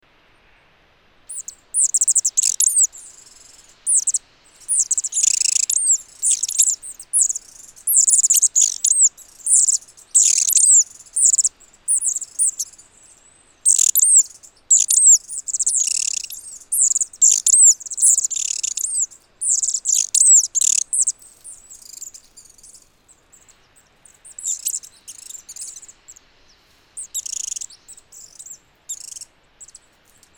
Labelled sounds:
Unstreaked Tit-Tyrant (Uromyias agraphia)
- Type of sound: call, song? and calls
- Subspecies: agraphia
- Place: Carrizales, Abra Malaga Area, Cusco, Peru
- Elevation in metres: 3500
- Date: 2011-03-24 08:30